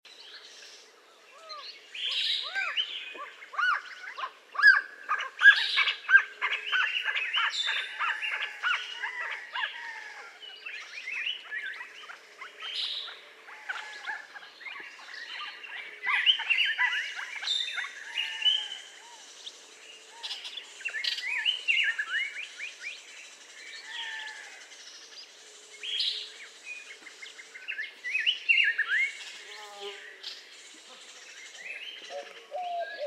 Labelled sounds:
Elegant Quail (Callipepla douglasii)
- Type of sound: song
- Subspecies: bensoni
- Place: Arroyo La Aduana, Álamos, Sonora, Mexico
- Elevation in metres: 500
- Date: 2019-07-23 10:21
- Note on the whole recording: three excited outbursts, the first one over 15 seconds; great stuff but marred by other vocalizing species; not seen; interval altered at 1:10 to add one more from another recording